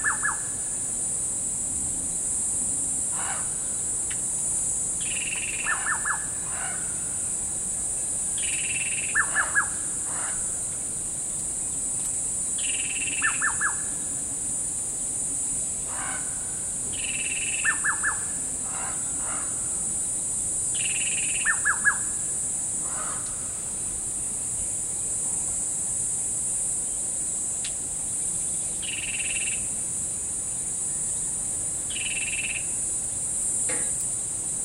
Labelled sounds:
Fülleborn's Boubou (Laniarius fuelleborni)
- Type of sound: call